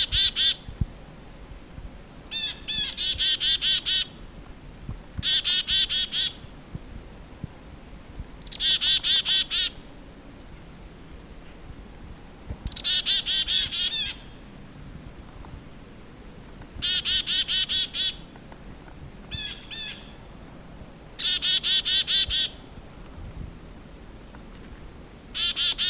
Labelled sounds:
Black-capped Chickadee (Poecile atricapillus)
- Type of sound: call